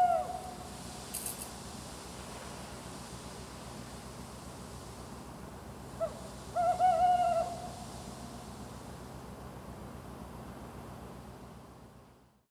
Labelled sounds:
Tawny Owl (Strix aluco)
- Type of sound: call